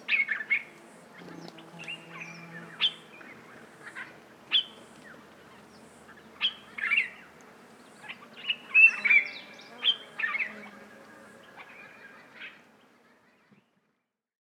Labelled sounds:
Dark-capped Bulbul (Pycnonotus tricolor)